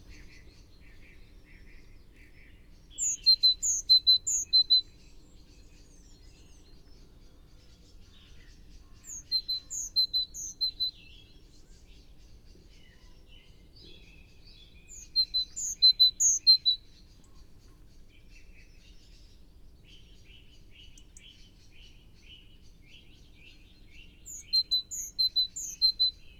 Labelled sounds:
Great Tit (Parus major)
- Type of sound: call